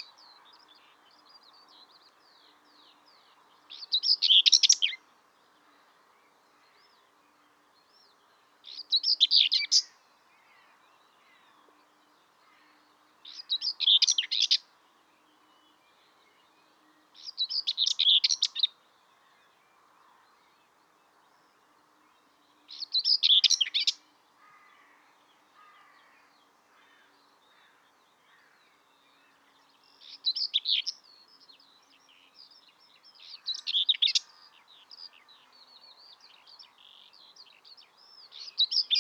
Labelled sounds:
Common Whitethroat (Curruca communis)
- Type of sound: song